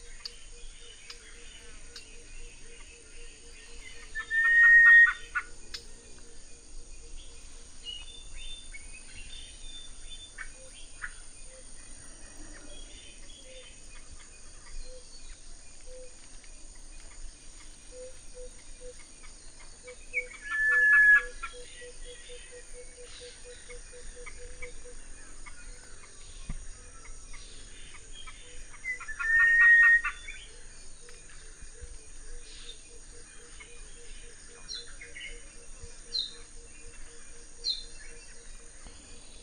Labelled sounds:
Brown Illadopsis (Illadopsis fulvescens)
- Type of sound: song